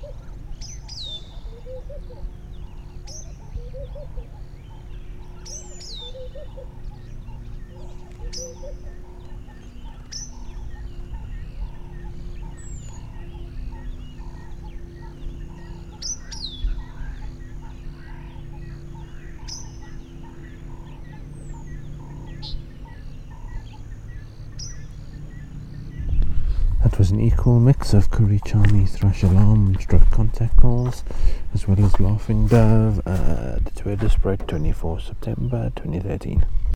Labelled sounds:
Kurrichane Thrush (Turdus libonyana)
- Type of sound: alarm call